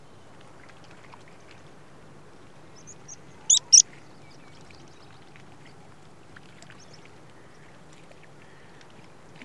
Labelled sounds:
Meadow Pipit (Anthus pratensis)
- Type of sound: flight call
- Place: Derrynafinnia, County Cork, Ireland
- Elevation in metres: 0
- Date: 2022-09-03 07:30